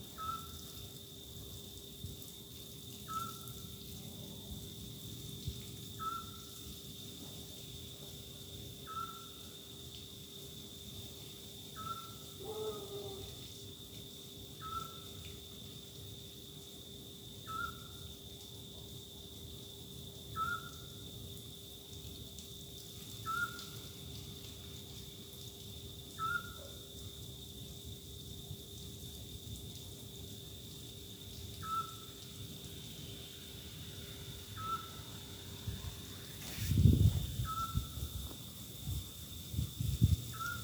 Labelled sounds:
Eurasian Scops Owl (Otus scops)
- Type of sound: song